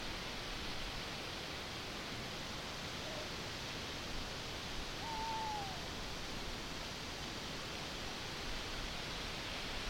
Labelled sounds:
Tawny Owl (Strix aluco)
- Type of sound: call
- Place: Great Britain (near Wimborne Minster), Dorset, England, United Kingdom
- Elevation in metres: 20
- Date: 2020-09-15 00:00